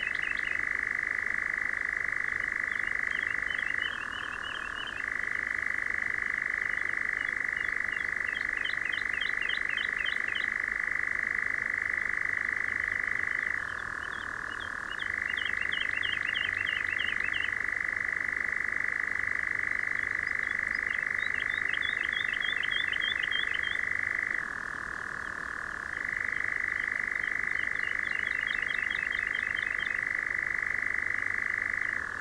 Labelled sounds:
European Nightjar (Caprimulgus europaeus)
- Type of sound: song